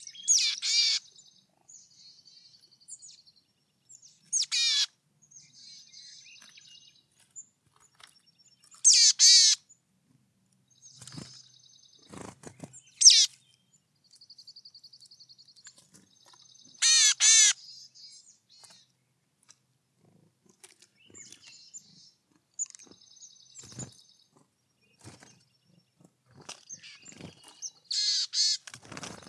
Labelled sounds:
Boreal Chickadee (Poecile hudsonicus)
- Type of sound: call